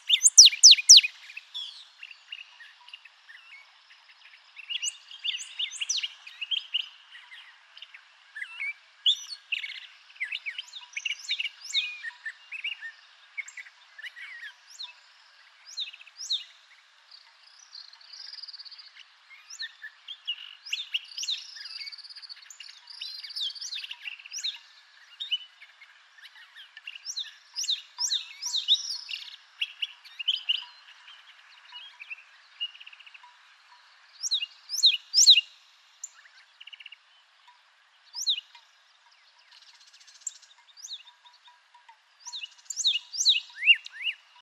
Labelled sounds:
Northern Cardinal (Cardinalis cardinalis)
- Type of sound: song